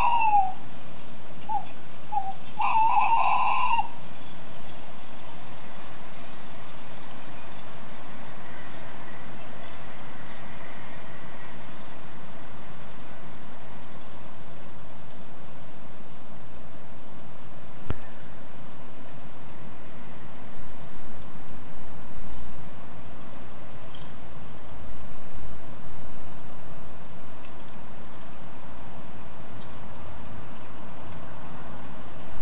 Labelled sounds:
Tawny Owl (Strix aluco)